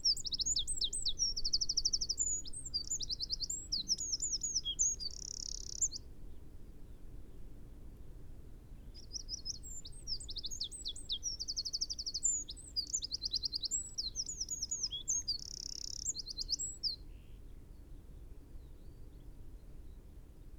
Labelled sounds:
Eurasian Wren (Troglodytes troglodytes)
- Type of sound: song